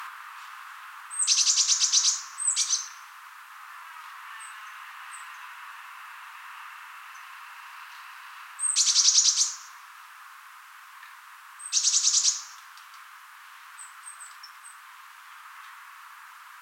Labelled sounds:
Eurasian Blue Tit (Cyanistes caeruleus)
- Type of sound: call
- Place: Augsburg, Vogelmauer 13, Germany
- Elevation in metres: 480
- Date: 2016-01-25 10:30